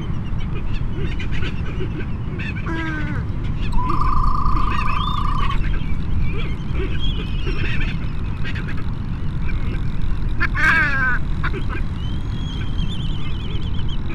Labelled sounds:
Red-tailed Tropicbird (Phaethon rubricauda)
- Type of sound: call